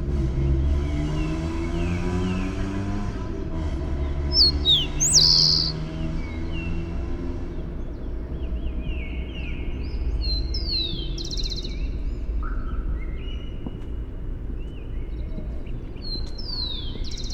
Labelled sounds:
Rufous-collared Sparrow (Zonotrichia capensis)
- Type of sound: song